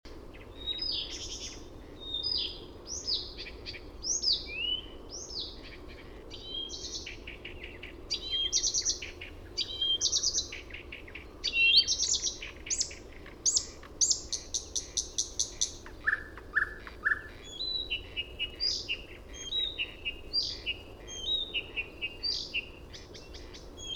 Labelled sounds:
Blyth's Reed Warbler (Acrocephalus dumetorum)
- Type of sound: song
- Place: Uppsala, Uppsala, Uppsala County, Sweden
- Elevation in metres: 0
- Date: 2023-06-06 01:00